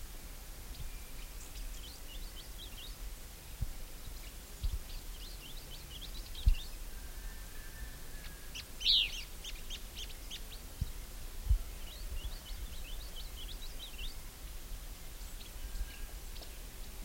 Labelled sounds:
Mountain Elaenia (Elaenia frantzii)
- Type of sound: song